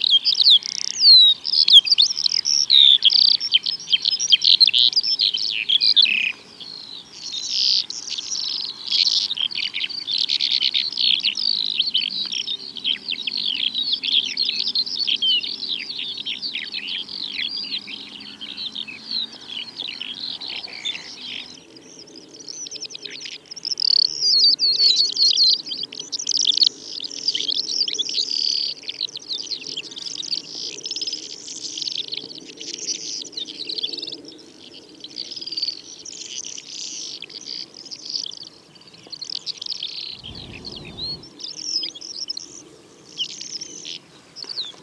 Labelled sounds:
Calandra Lark (Melanocorypha calandra)